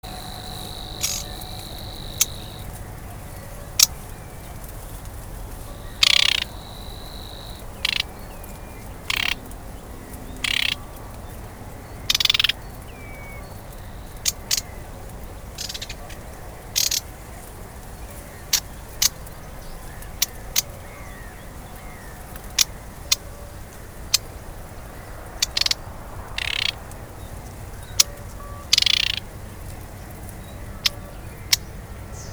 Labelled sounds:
Sedge Warbler (Acrocephalus schoenobaenus)
- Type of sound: alarm call
- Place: Alatyr, Russian Federation
- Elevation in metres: 80
- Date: 2014-06-19 17:00